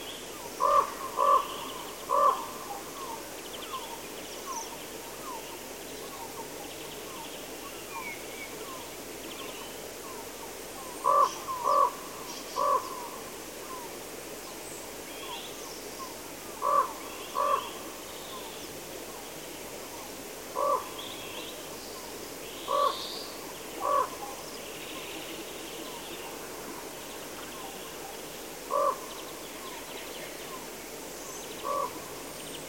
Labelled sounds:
Northern Raven (Corvus corax)
- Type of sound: flight call, song
- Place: Straumsbukta SNI, Norway
- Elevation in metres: 10
- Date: 2013-03-17 05:30
- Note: Telinga stereo